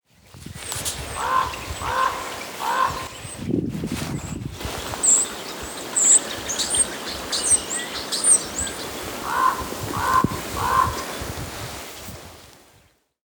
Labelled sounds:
Northern Raven (Corvus corax)
- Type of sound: call
- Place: La Veta, Huerfano County, Colorado, United States
- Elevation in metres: 2200
- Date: 2022-03-18 15:49